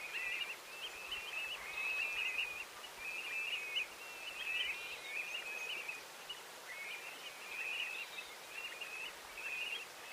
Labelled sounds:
Common Ringed Plover (Charadrius hiaticula)